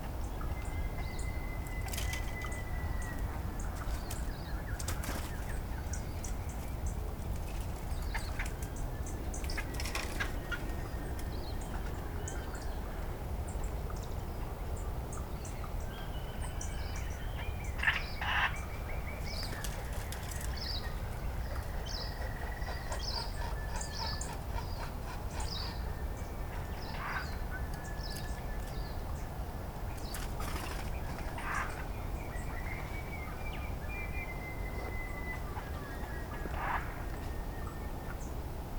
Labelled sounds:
White-browed Babbler (Pomatostomus superciliosus)
- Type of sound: call